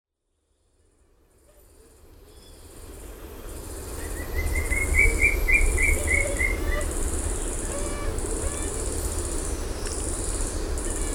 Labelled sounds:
Cocoa Woodcreeper (Xiphorhynchus susurrans)
- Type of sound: song
- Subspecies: nana
- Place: Finca Los Cactos, Tocaima, Cundinamarca, Colombia
- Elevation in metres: 380
- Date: 2022-04-24 12:27